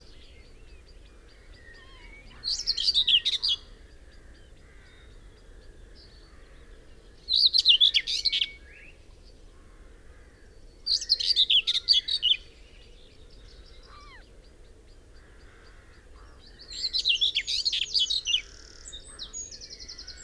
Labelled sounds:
Common Whitethroat (Curruca communis)
- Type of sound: song
- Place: Ryedale District (near West Heslerton), North Yorkshire, England, United Kingdom
- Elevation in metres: 160
- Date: 2017-05-25 06:04